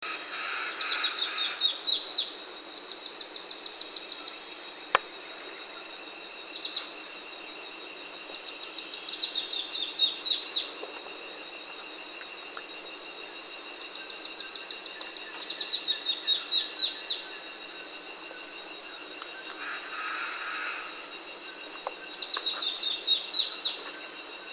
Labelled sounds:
Black-throated Antbird (Myrmophylax atrothorax)
- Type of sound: song
- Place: Purus River, Boca do Acre, State of Amazonas, Brazil
- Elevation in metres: 150
- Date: 2016-05-20 06:30